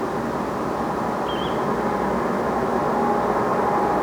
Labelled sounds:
Common Ringed Plover (Charadrius hiaticula)
- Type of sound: nocturnal flight call
- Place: Bielefeld, North Rhine-Westphalia, Germany
- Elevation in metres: 110
- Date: 2020-09-11 01:58
- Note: Single call during NocMig recording (Olympus LS-3 & Dodotronics parabolic dish). Interesting 'M'-shaped modulation of the call has some similarity to C. semipalmatus call